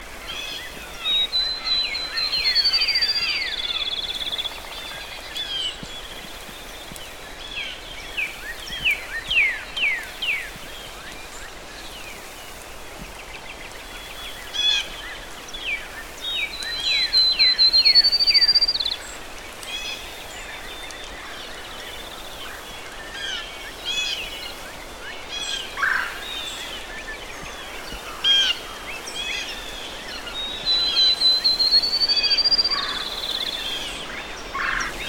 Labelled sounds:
Field Sparrow (Spizella pusilla)
- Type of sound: song
- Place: Sequoyah NWR, OK, United States
- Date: 1998-03-20 07:00
- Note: ID certainty 100%. (Archiv. tape 75 side A track 39 seq. A)